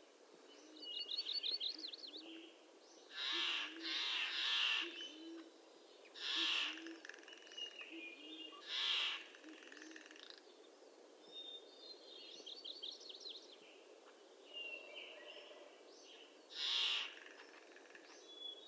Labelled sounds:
Steller's Jay (Cyanocitta stelleri)
- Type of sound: call